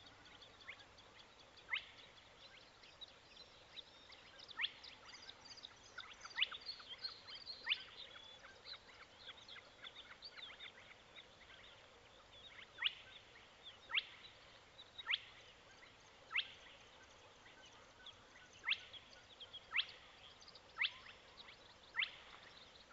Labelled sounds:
Spotted Crake (Porzana porzana)
- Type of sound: song